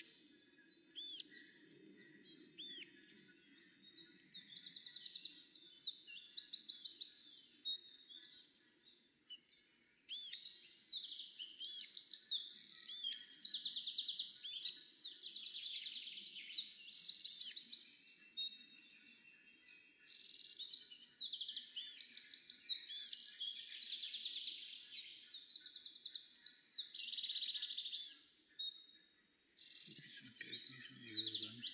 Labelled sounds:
European Crested Tit (Lophophanes cristatus)
- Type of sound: song